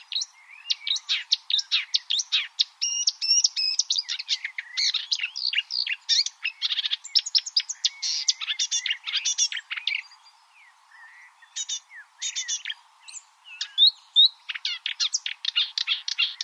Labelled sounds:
Marsh Warbler (Acrocephalus palustris)
- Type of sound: song